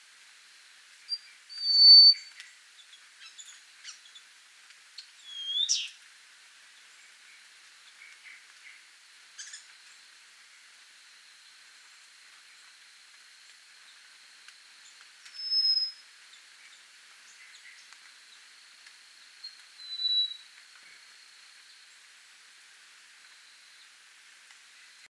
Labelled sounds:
Rufous-headed Tailorbird (Phyllergates heterolaemus)
- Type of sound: song